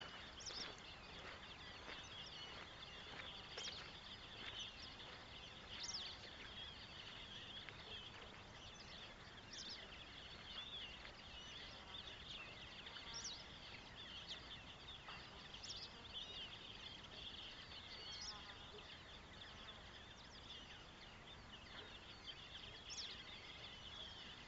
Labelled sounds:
Common Linnet (Linaria cannabina)
- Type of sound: call, song
- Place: Zvenigovsky District, Mari El Republic, Russian Federation
- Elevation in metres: 60
- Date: 2013-08-24 10:00